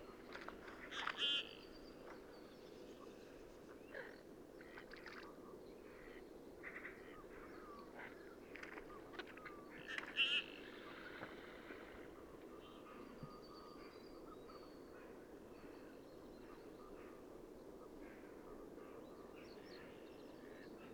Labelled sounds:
Common Goldeneye (Bucephala clangula)